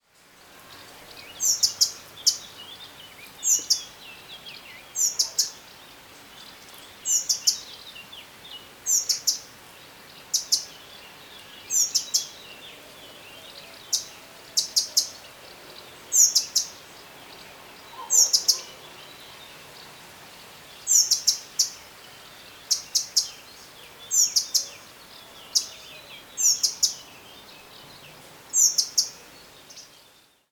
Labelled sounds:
Spotted Flycatcher (Muscicapa striata)
- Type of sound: alarm call
- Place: Sant'Egidio alla Vibrata, TE, Italy
- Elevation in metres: 240
- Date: 2016-08-02 07:00
- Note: On the balcony, concerned about my cat